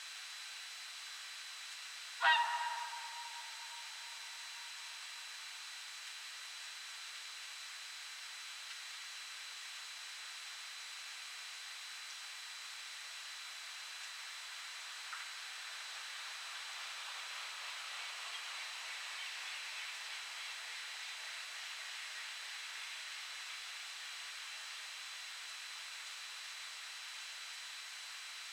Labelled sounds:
Whooper Swan (Cygnus cygnus)
- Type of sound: flight call, nocturnal flight call
- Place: Hov, Uppsala, Uppsala län, Sweden
- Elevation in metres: 30
- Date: 2022-04-26 00:44